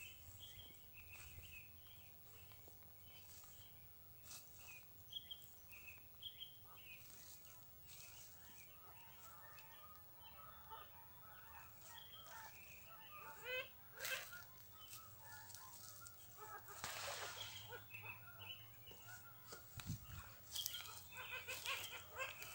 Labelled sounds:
Bufflehead (Bucephala albeola)
- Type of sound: call